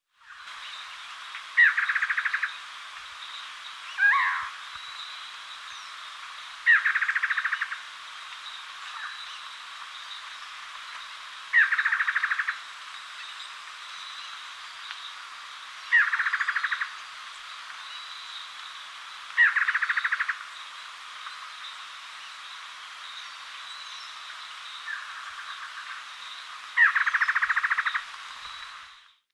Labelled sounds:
Uniform Antshrike (Thamnophilus unicolor)
- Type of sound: call
- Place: Abra Patricia road, San Martín, Peru
- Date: 2008-01-05 09:15